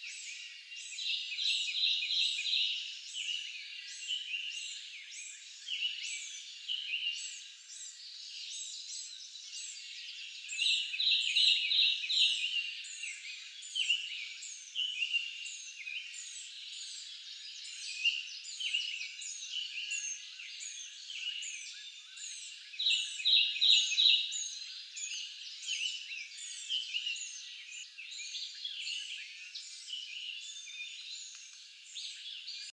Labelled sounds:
Summer Tanager (Piranga rubra)
- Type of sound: song